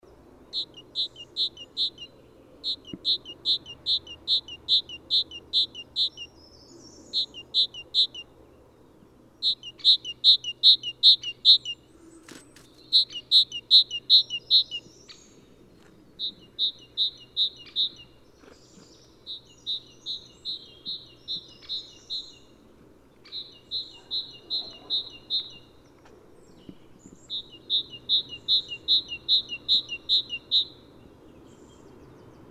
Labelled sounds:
Great Tit (Parus major)
- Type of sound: song
- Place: L' Estany, Moianès, Catalunya, Spain
- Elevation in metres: 850
- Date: 2019-03-03 09:00